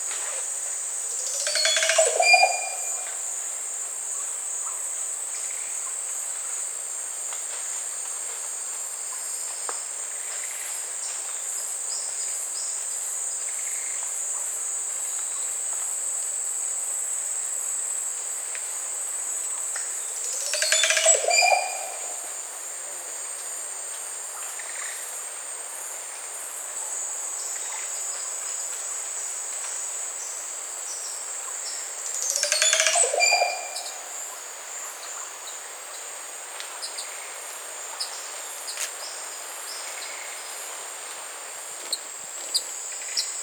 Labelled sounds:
Olive Oropendola (Psarocolius bifasciatus)
- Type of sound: song
- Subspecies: yuracares
- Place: Parque Nacional Yasuní, Orellana, Ecuador
- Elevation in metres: 240
- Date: 2019-05-31 11:30